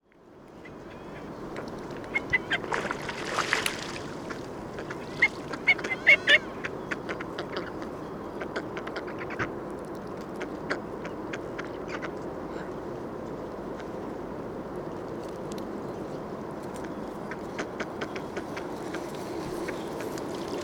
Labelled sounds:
Common Pochard (Aythya ferina)
- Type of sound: call, song
- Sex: female, male
- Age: adult
- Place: Stockholm, Stockholm Municipality, Stockholm County, Sweden
- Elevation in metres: 20
- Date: 2023-04-30 09:30
- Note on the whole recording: Courtship display on breeding grounds, 4 females and 2 males